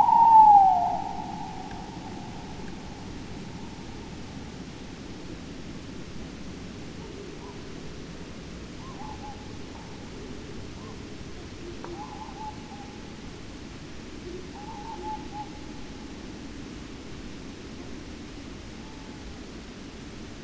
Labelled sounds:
Tawny Owl (Strix aluco)
- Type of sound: song